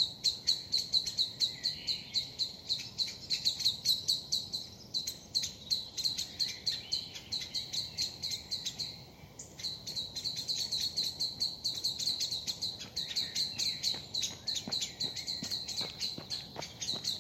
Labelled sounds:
Common Blackbird (Turdus merula)
- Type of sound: alarm call